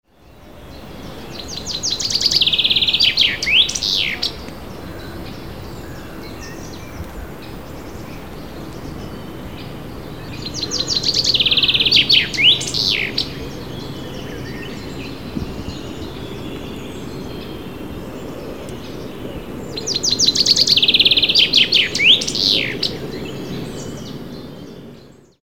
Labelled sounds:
Common Chaffinch (Fringilla coelebs)
- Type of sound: song
- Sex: male
- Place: Mannheim, Karlsruhe, Baden-Württemberg, Germany
- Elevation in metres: 90
- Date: 2015-06-14 08:40
- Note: Male singing on edge of riparian forest in top strata of the trees. Recording Equipment: Sennheiser ME 67, Sound devices 702